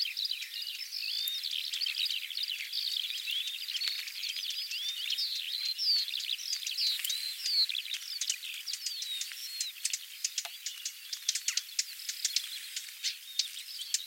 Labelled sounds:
Lesser Whitethroat (Curruca curruca)